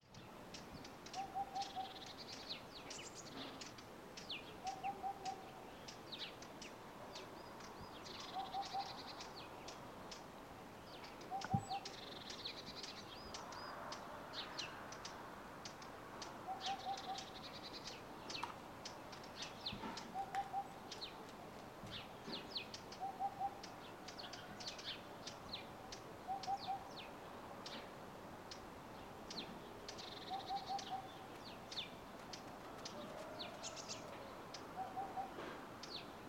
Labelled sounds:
Eurasian Hoopoe (Upupa epops)
- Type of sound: song
- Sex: male
- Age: adult
- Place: Alvega e Concavada (near Concavada), Abrantes, Santarém, Portugal
- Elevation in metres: 100
- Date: 2021-02-26 17:00